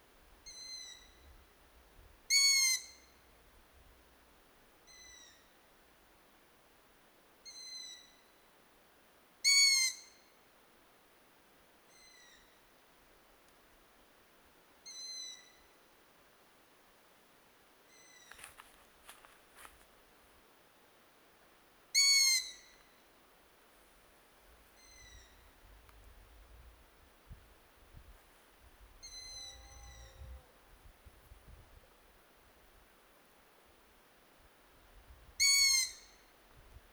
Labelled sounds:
Long-eared Owl (Asio otus)
- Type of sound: begging call